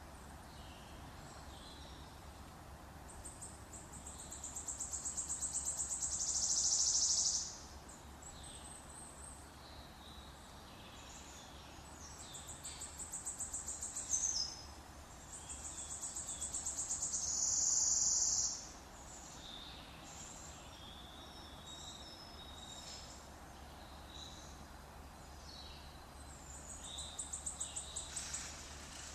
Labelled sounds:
Wood Warbler (Phylloscopus sibilatrix)